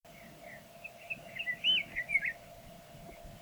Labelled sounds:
Scott's Oriole (Icterus parisorum)
- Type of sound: song
- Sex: male
- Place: Beaver Dam Slope, Washington County, Utah, United States
- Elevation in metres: 1100
- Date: 2013-05-10 07:00
- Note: Short burst of song